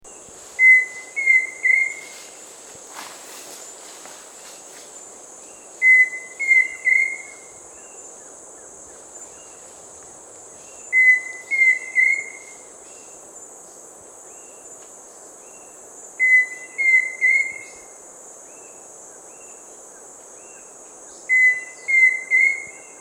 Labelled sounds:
Pheasant Cuckoo (Dromococcyx phasianellus)
- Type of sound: song
- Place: Alta Floresta, Mato Grosso, Brazil
- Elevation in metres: 240
- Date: 2013-09-09 17:00
- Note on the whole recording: Calling in secondary forest on Ilha Ariosto